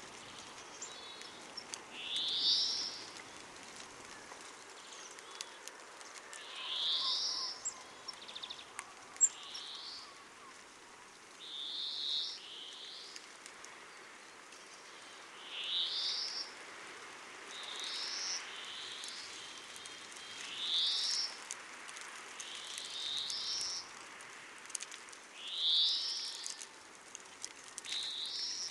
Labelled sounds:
European Greenfinch (Chloris chloris)
- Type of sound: call